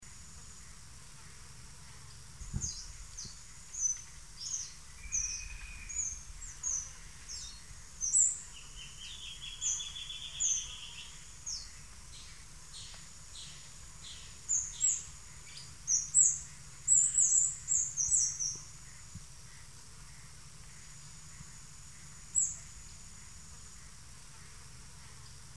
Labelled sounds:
Reddish Hermit (Phaethornis ruber)
- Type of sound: song
- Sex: male
- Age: adult
- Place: Caracaraí, Roraima, Brazil
- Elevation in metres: 50
- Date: 2022-01-11 08:20